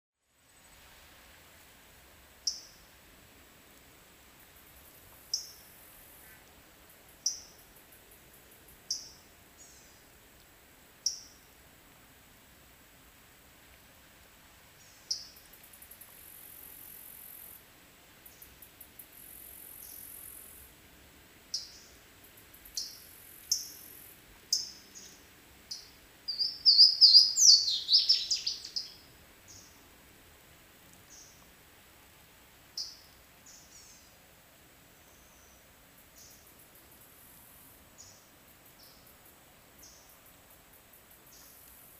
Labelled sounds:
Louisiana Waterthrush (Parkesia motacilla)
- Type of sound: call, flight call, song
- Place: Tosohatchee Wildlife Management Area, Orange County, Florida, United States
- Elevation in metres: 10
- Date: 2016-08-25 10:10